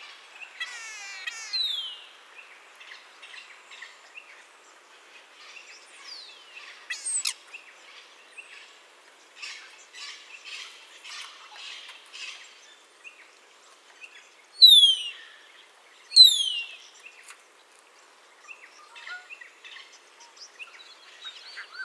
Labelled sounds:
Common Starling (Sturnus vulgaris)
- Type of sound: song
- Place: Ansons Bay, Break O'Day Council, Tasmania, Australia
- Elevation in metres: 30
- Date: 2020-11-21 09:00